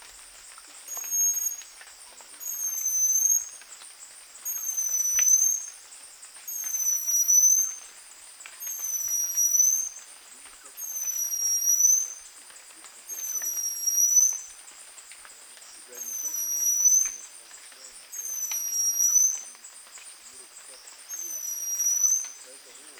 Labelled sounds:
Andean Laniisoma (Laniisoma buckleyi)
- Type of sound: song
- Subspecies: buckleyi
- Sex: male
- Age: adult
- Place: Wakami, Cordillera de Cutucu, Morona-Santiago, Ecuador
- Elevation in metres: 1100
- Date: 2023-08-15 06:00
- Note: Adult male in mature foothill forest at the far northern range of the Cutucu. It was singing from the midstory at dawn and provided us with amazing views. A mythical bird that took me 18 years to connect with!